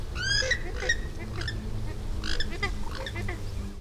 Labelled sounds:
Western Swamphen (Porphyrio porphyrio)
- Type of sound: call
- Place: Área Metropolitana de Sevilla (near La Puebla del Río), Sevilla, Andalucía, Spain
- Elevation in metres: 0
- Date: 2018-03-31 12:30